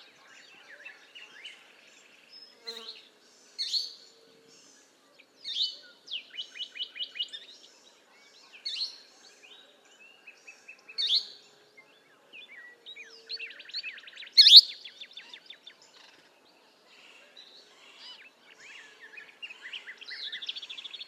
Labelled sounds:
Thick-billed Kingbird (Tyrannus crassirostris)
- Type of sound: call